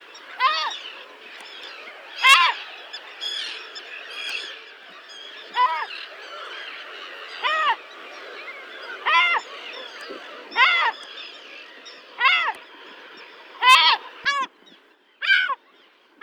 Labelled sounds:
Caspian Gull (Larus cachinnans)
- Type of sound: flight call
- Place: Comuna Murighiol, Județul Tulcea, Romania
- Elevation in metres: 0
- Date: 2014-05-06 06:00